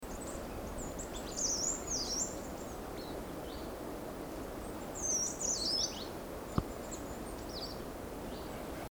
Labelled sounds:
Yellow-browed Warbler (Phylloscopus inornatus)
- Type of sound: song
- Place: Örskär, Uppland, Sweden
- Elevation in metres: 2
- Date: 2010-09-19 10:00